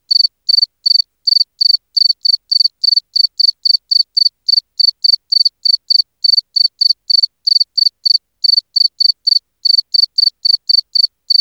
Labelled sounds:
Two-spotted Cricket (Gryllus bimaculatus)
- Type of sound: calling song